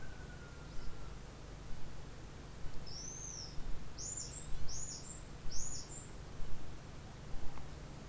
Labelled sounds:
Slaty-backed Chat-Tyrant (Ochthoeca cinnamomeiventris)
- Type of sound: call, song
- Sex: male
- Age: adult
- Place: Reserva Guaquira, Vereda Pueblo Nuevo, Ubaque, Cundinamarca, Colombia
- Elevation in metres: 2800
- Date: 2020-01-06 07:30
- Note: Same male as XC558164. Same song